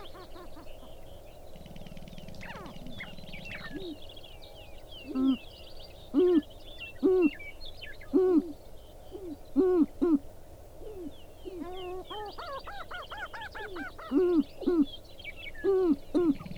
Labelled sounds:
Sharp-tailed Grouse (Tympanuchus phasianellus)